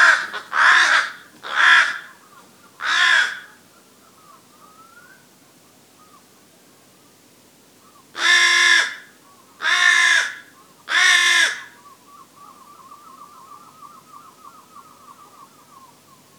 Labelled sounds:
Carrion Crow (Corvus corone)
- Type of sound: call